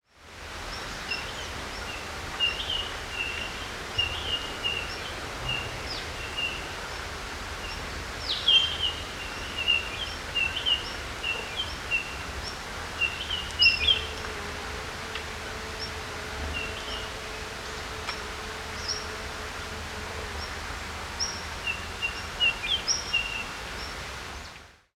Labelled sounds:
Red-headed Bullfinch (Pyrrhula erythrocephala)
- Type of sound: call
- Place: near Mangengoth, Helambu region, Nepal
- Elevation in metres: 3300
- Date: 2023-03-09 08:00